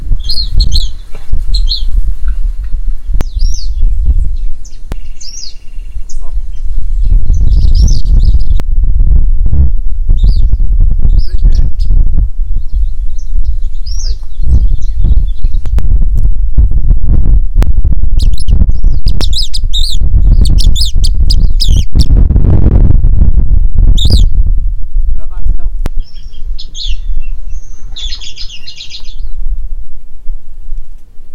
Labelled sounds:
Southern Scrub Flycatcher (Sublegatus modestus)
- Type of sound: alarm call, call, flight call, song, subsong
- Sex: female, male
- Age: adult, juvenile
- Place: Av. Barao Do Rio Branco (07585) (near Aparecida de Goiânia), Aparecida de Goiânia, Goiás, Brazil
- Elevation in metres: 850
- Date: 2022-05-14 09:00
- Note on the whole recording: Atraídas pelo playbck - Local de serras com vegetação de cerrado rupestre